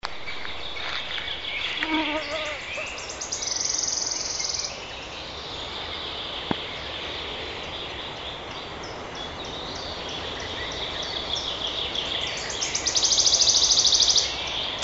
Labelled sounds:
Wood Warbler (Phylloscopus sibilatrix)
- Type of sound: song
- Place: Cheboksary, Russian Federation
- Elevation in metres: 150
- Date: 2012-06-03